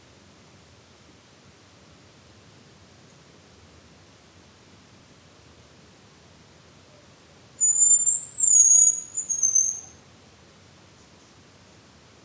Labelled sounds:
Hazel Grouse (Tetrastes bonasia)
- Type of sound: song